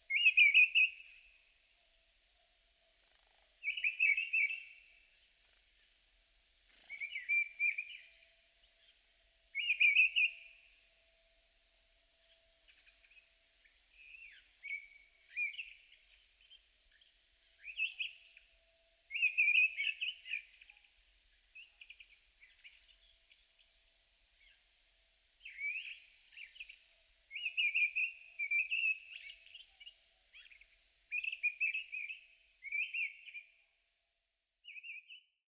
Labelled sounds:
Mistle Thrush (Turdus viscivorus)
- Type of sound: song